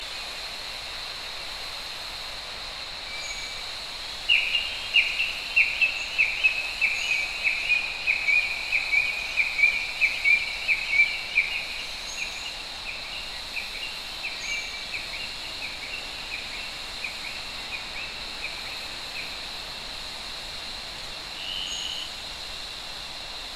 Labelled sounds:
Strong-billed Woodcreeper (Xiphocolaptes promeropirhynchus)
- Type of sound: song
- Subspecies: emigrans
- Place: Lagos de Montebello, Chiapas, Mexico
- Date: 2003-04-11 18:00
- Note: ID certainty 100%. (Archiv. tape 164 side B track 7 seq. A)